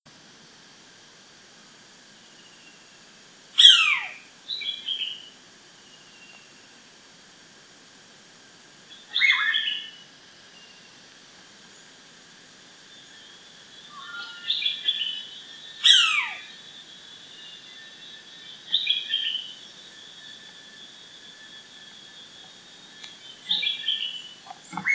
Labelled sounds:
Bar-bellied Pitta (Hydrornis elliotii)
- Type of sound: call
- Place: Cat Tien National Park, Đồng Nai, Vietnam
- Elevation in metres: 160
- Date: 2016-03-25 12:00